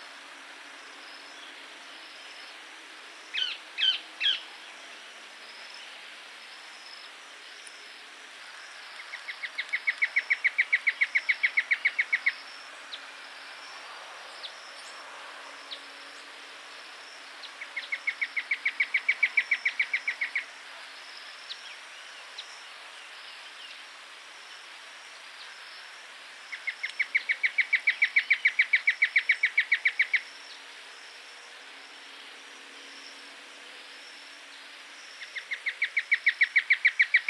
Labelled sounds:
Black-hooded Antwren (Formicivora erythronotos)